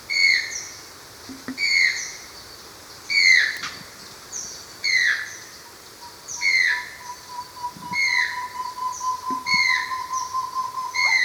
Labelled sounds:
Channel-billed Toucan (Ramphastos vitellinus)
- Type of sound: song